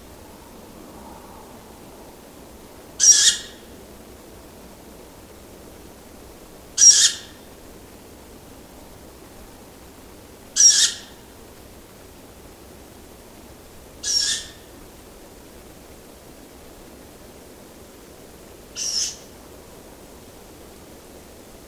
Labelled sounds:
Tawny Owl (Strix aluco)
- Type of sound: begging call